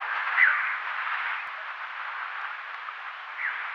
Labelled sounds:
Red-billed Chough (Pyrrhocorax pyrrhocorax)
- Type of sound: flight call
- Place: Comarca de Antequera (near Antequera), Málaga, Andalucía, Spain
- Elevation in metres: 1200
- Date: 2018-04-06 16:00